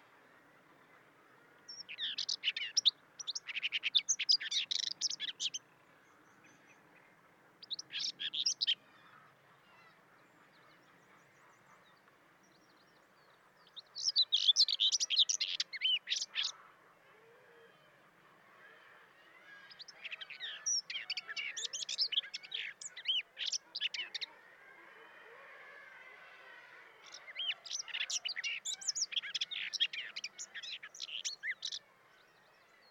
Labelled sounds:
Common Whitethroat (Curruca communis)